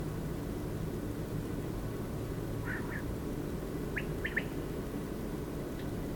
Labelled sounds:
Common Quail (Coturnix coturnix)
- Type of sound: nocturnal flight call
- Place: Uppsala, Uppsala, Uppsala län, Sweden
- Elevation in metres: 30
- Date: 2022-07-28 01:56
- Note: Clear and chilly night with light winds. Nocmig in suburban Uppsala with Teinga parabolic and Zoom F2, unedited